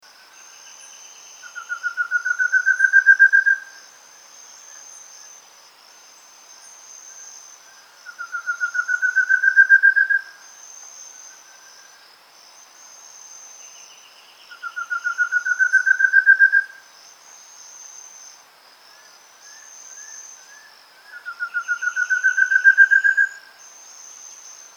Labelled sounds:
Thicket Antpitta (Hylopezus dives)
- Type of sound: song
- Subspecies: dives
- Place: Arenal Volcano NP (Peninsula sector), Alajuela, Costa Rica
- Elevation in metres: 600
- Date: 2019-02-02